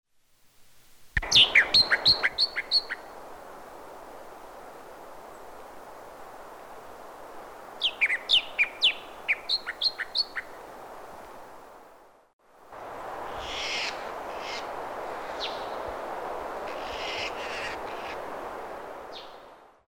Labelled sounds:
Bahama Mockingbird (Mimus gundlachii)
- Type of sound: call, song
- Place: South Abaco, Bahamas
- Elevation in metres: 10
- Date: 2008-04-21 12:00